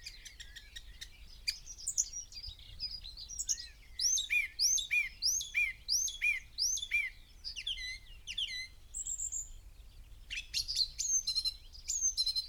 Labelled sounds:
Song Thrush (Turdus philomelos)
- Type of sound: song